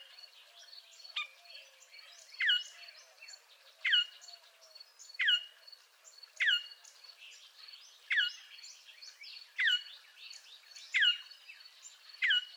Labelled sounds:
Bullock's Oriole (Icterus bullockii)
- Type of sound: call